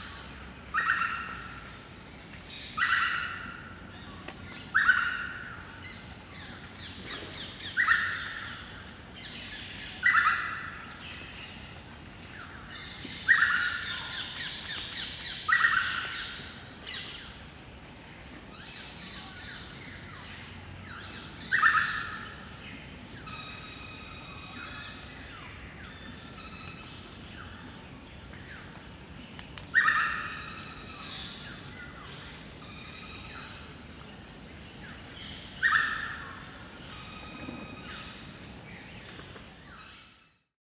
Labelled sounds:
Great Slaty Woodpecker (Mulleripicus pulverulentus)
- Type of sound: call